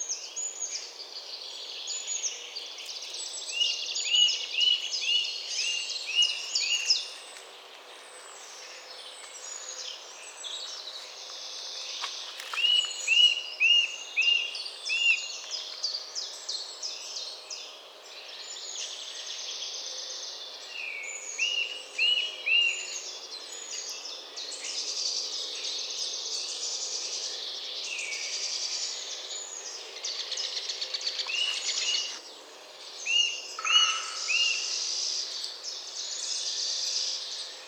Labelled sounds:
Common Chaffinch (Fringilla coelebs)